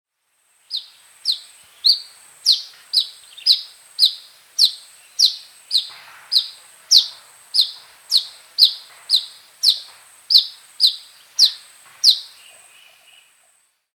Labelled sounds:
Brown-throated Sunbird (Anthreptes malacensis)
- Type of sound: song
- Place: To Daeng, Thailand
- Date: 2003-07-27